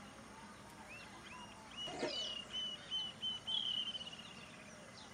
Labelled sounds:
Rufous-tailed Jacamar (Galbula ruficauda)
- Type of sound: song
- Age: adult
- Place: Lago de Firminópolis, Goiás, Brazil
- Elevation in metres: 650
- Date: 2024-02-12 8:37
- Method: in the hand